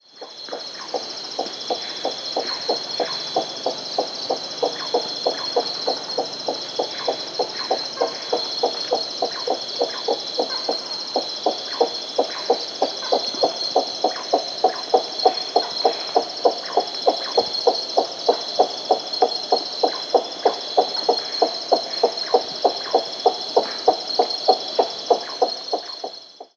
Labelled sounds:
Sumba Boobook (Ninox rudolfi)
- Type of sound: song
- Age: adult
- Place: Katikutana Selatan, Kabupaten Sumba Tengah, Nusa Tenggara Timur, Indonesia
- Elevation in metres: 440
- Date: 2016-04-19 08:00